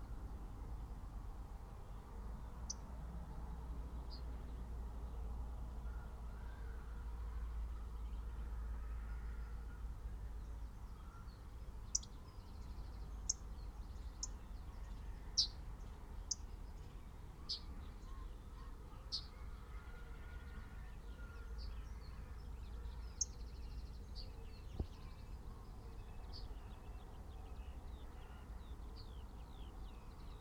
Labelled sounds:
Yellowhammer (Emberiza citrinella)
- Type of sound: call